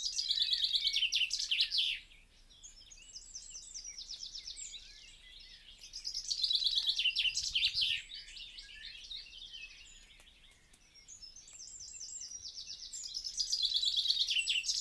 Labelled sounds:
Common Chaffinch (Fringilla coelebs)
- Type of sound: song